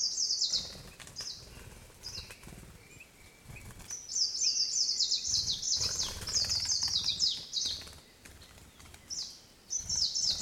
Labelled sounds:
Greenish Warbler (Phylloscopus trochiloides)
- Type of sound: song